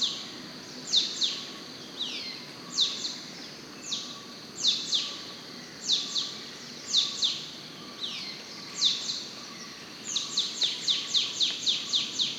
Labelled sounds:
Mountain Bulbul (Ixos mcclellandii)
- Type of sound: call